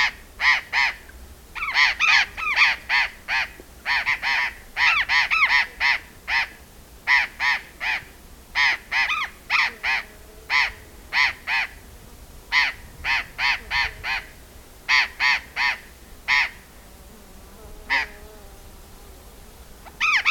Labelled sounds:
Burrowing Parrot (Cyanoliseus patagonus)
- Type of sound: call